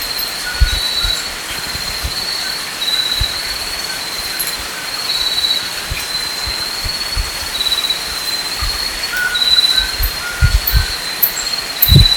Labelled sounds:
Middle American Screech Owl (Megascops guatemalae)
- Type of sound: song